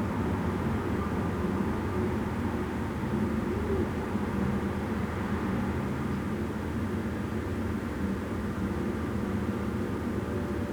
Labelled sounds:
Eurasian Eagle-Owl (Bubo bubo)
- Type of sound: song